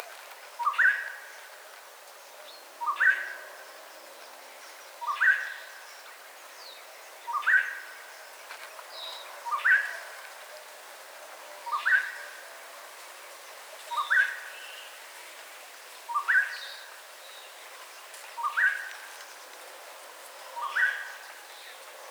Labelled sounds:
Yellow-crowned Gonolek (Laniarius barbarus)
- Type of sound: song
- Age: adult
- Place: Coagri, Quinhámel, Biombo, Guinea-Bissau
- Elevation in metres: 10
- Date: 2019-03-14 07:00